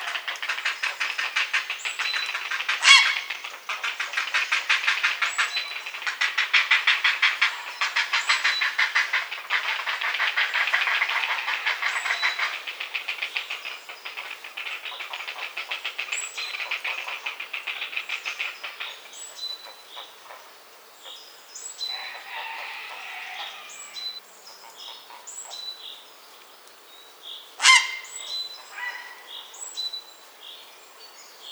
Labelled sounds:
Grey Heron (Ardea cinerea)